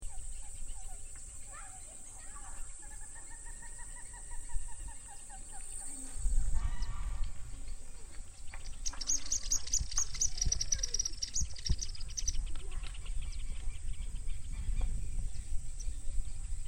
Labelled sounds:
Sooty Tyrannulet (Serpophaga nigricans)
- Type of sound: call
- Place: Valle del Lunarejo, Rivera Department, Uruguay
- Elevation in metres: 300
- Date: 2013-03-11 08:00
- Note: Two birds calling in low bushes in wetland